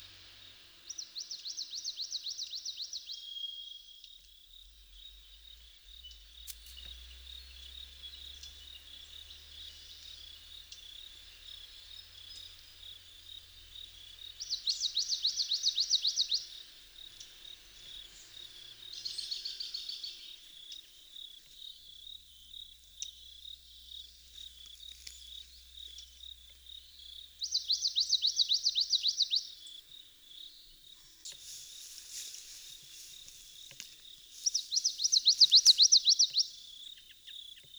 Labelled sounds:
Hooded Yellowthroat (Geothlypis nelsoni)
- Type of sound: song
- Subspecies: karlenae
- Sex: male
- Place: San José del Pacifico, San Mateo Río Hondo, Oaxaca, Mexico
- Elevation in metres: 2600
- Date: 2024-03-09 18:36